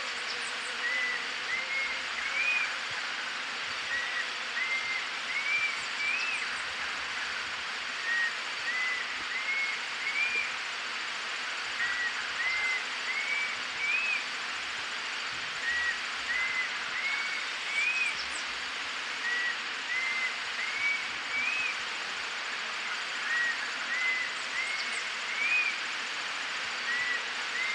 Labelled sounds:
Cinnamon Attila (Attila cinnamomeus)
- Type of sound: song